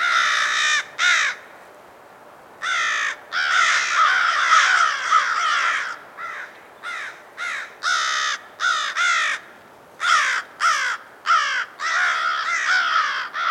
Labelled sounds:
American Crow (Corvus brachyrhynchos)
- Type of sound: call